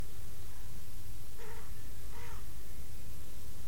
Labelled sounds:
Tufted Duck (Aythya fuligula)
- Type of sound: flight call, nocturnal flight call
- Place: Great Britain (near Hunmanby), North Yorkshire, England, United Kingdom
- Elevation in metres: 60
- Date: 2022-05-06 03:59